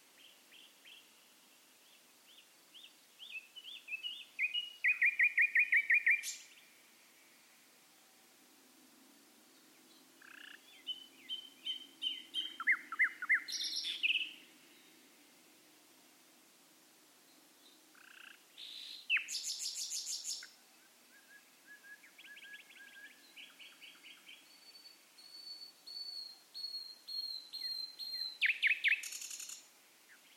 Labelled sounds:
Common Nightingale (Luscinia megarhynchos)
- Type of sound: song